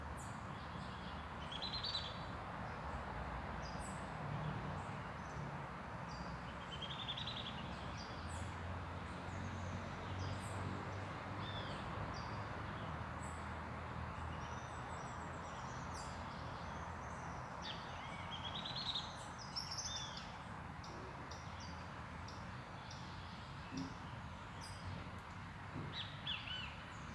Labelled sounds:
Mouse-colored Tyrannulet (Phaeomyias murina)
- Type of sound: song
- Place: Parque de Multicentro, Cali, Valle del Cauca, Colombia
- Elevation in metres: 1000
- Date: 2020-04-01 07:00